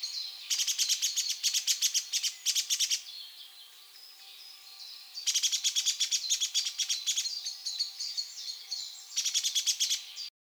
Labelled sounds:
Common Blackbird (Turdus merula)
- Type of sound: alarm call